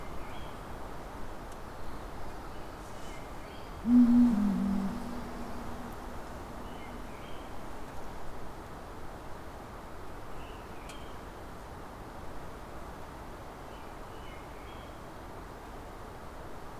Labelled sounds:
Blakiston's Fish Owl (Bubo blakistoni)
- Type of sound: song
- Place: Oketo-chō, Tokoro-gun, Hokkaidō, Japan
- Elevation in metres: 500
- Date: 2018-05-20 18:30
- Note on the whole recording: Same bird XC424476 In a forest pine near a stream